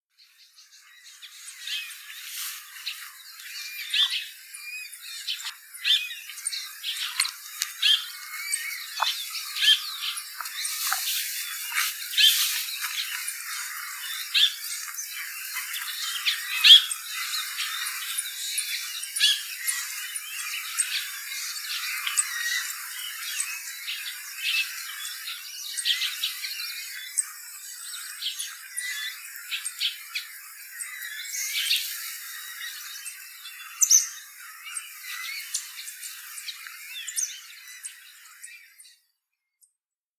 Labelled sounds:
Red-gartered Coot (Fulica armillata)
- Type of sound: call
- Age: nestling
- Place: Humedal de Mantagua, Valparaiso, Región de Valparaíso, Chile
- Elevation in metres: 10
- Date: 2020-09-12 11:30